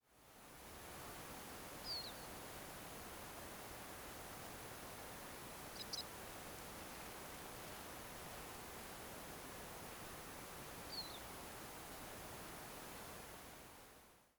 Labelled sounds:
Eurasian Siskin (Spinus spinus)
- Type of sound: flight call
- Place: Schlappinerjoch, Gargellen, Bez. Bludenz, Vorarlberg, Austria
- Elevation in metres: 2200
- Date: 2021-10-11 10:10